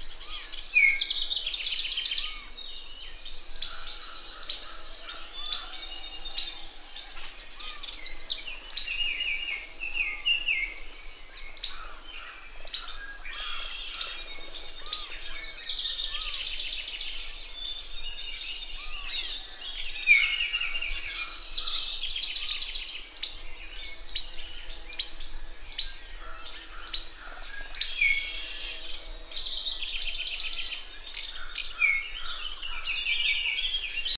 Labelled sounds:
Least Flycatcher (Empidonax minimus)